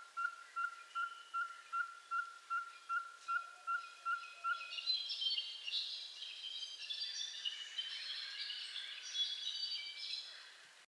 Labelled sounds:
Colima Pygmy Owl (Glaucidium palmarum)
- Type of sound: song